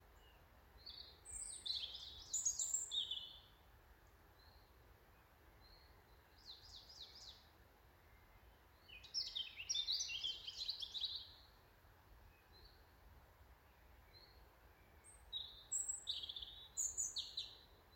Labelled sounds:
European Robin (Erithacus rubecula)
- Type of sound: song
- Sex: male
- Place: San Giovanni in Fiore, Provincia di Cosenza, Calabria, Italy
- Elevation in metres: 1200
- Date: 2020-06-06 15:36